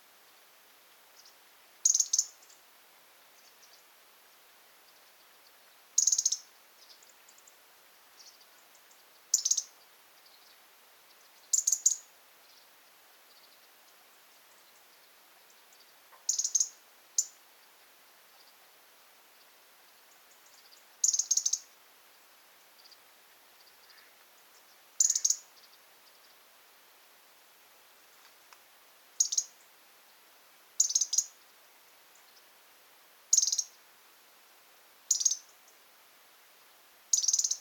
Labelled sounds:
European Robin (Erithacus rubecula)
- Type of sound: call